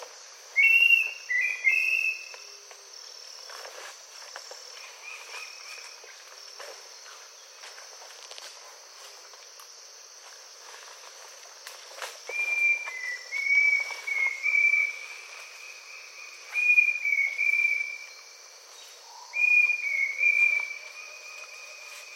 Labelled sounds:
Chestnut-breasted Cuckoo (Cacomantis castaneiventris)
- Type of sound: song
- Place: Syoubri, Arfak Mountains, Indonesia
- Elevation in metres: 1100
- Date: 2017-09-12 10:30